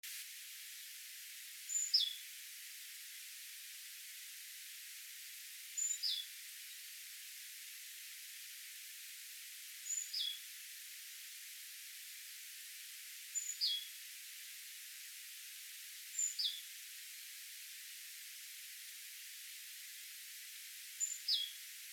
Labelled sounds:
Great Tit (Parus major)
- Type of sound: call
- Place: Siebentischwald, Augsburg, Bavarian Swabia, Bavaria -rewe.tassi 1, Germany
- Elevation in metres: 500
- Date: 2017-03-11 11:30